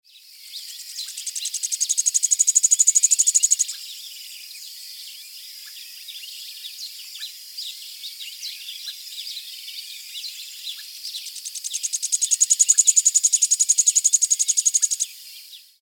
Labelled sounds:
Sharp-tailed Streamcreeper (Lochmias nematura)
- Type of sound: song
- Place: Santa Ines, San Rafael, Itapua, Paraguay
- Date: 2001-11-23